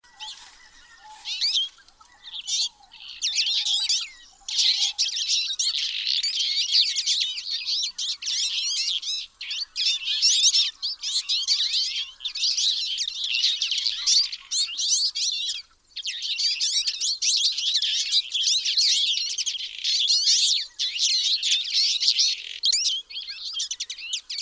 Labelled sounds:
Twite (Linaria flavirostris)
- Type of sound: song
- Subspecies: flavirostris
- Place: Gmina Zduny (near Łaźniki), łowicki, województwo łódzkie, Poland
- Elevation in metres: 80
- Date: 2015-03-08 16:40
- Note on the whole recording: 12 birds singing before rust (with about 500 Corn Buntings i the reeds). Unusual for Poland